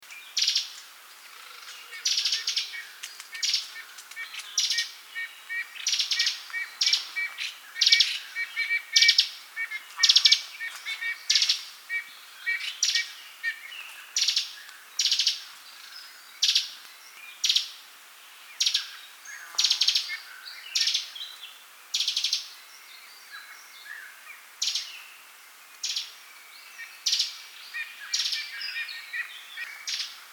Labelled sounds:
Evergreen Forest Warbler (Bradypterus lopezi)
- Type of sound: alarm call
- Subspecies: usambarae
- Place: Uswun Unga Scarp Fores Nat Forest Reserve, above Uluti, Udzungwa Mts., Tanzania
- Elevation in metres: 1600
- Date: 2017-10-04 05:37